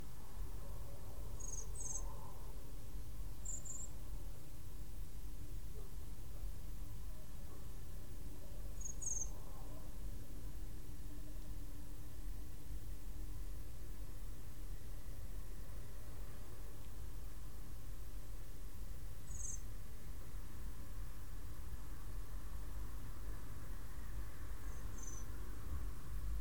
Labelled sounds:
Common Blackbird (Turdus merula)
- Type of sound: flight call, nocturnal flight call
- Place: Great Britain (near Hunmanby), North Yorkshire, England, United Kingdom
- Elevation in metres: 60
- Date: 2020-11-08 21:00